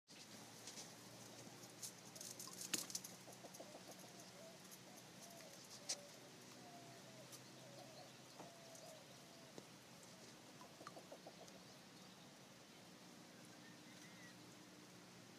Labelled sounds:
Least Bittern (Ixobrychus exilis)
- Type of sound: call
- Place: Needles, San Bernardino County, California, United States
- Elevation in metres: 140
- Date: 2015-06-01 07:30